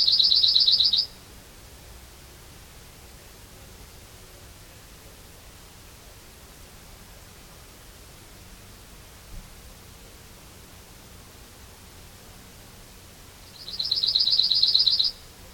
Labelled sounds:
Cirl Bunting (Emberiza cirlus)
- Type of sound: song